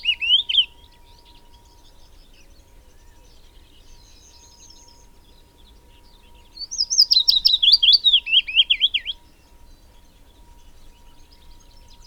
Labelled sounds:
Willow Warbler (Phylloscopus trochilus)
- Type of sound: song